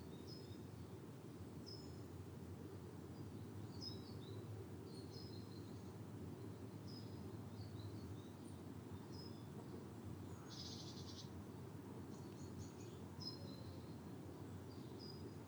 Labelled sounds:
Eurasian Blue Tit (Cyanistes caeruleus)
- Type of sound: call